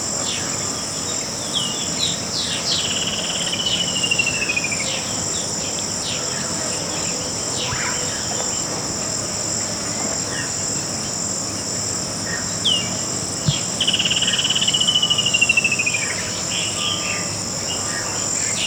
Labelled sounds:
Woodland Kingfisher (Halcyon senegalensis)
- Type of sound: song
- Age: adult
- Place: West Kolwa (near Kisumu), Kisumu Central, Kisumu County, Kenya
- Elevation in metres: 1100
- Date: 2023-06-07 07:00